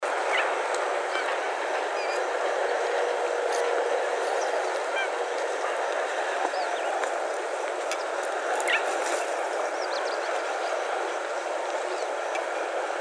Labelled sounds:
Rufous-tailed Lark (Ammomanes phoenicura)
- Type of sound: call
- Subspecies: phoenicura
- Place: Vena Reservoir, Rohana, Nagpur, Maharashtra, India
- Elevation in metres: 340
- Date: 2014-01-25 17:17
- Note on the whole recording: Calling/singing from a wire. Same bird as XC166327